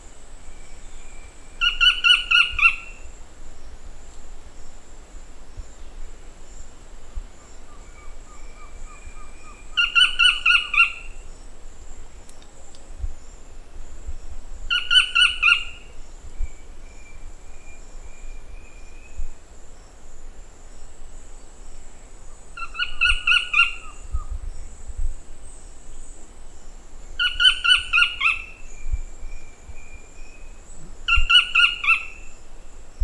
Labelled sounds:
Buff-throated Foliage-gleaner (Automolus ochrolaemus)
- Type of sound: song